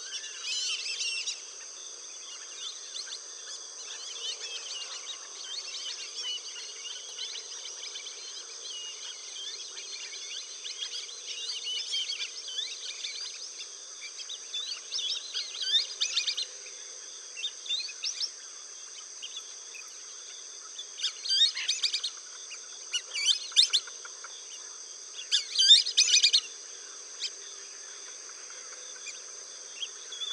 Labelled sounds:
Black-bellied Whistling Duck (Dendrocygna autumnalis)
- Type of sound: call